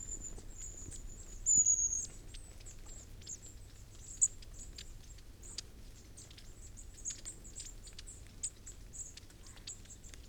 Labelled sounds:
Long-tailed Tit (Aegithalos caudatus)
- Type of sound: call
- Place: Ryedale District (near West Heslerton), North Yorkshire, England, United Kingdom
- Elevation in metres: 170
- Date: 2015-10-07 08:27